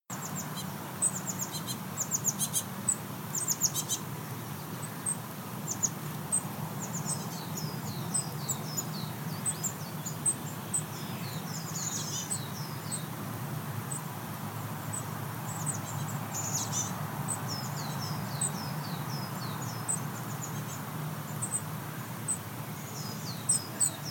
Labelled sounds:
Eurasian Blue Tit (Cyanistes caeruleus)
- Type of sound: call
- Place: Home, Highland Council, Scotland, United Kingdom
- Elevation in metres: 70
- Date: 2020-04-19 16:30